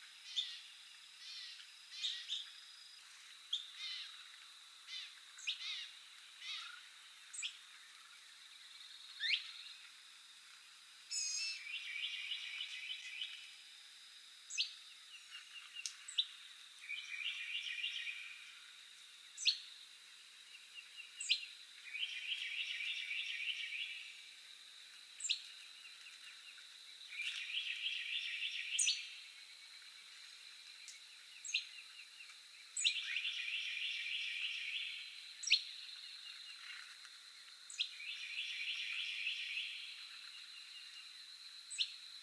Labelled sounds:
Blue-grey Gnatcatcher (Polioptila caerulea)